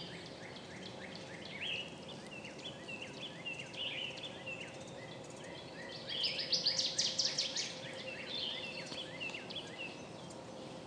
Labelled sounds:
Northern Waterthrush (Parkesia noveboracensis)
- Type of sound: song
- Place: Collierville, Fayette County, Tennessee, United States
- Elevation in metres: 140
- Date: 2015-04-21 08:00
- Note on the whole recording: heard singing in brush pile near wooded stream at bottom of levee. Bird responded to playback and gave brief views in tree